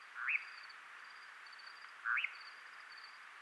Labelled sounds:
European Nightjar (Caprimulgus europaeus)
- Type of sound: call
- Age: adult
- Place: Sobibór Forest, Włodawa, włodawski, lubelskie, Poland
- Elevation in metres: 170
- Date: 2021-05-23 22:00
- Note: pine forest, 2 short calls